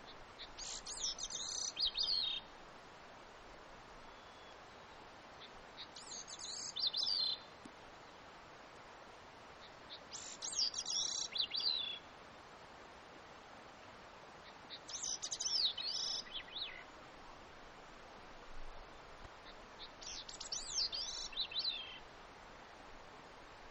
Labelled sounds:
Grey-cheeked Thrush (Catharus minimus)
- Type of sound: song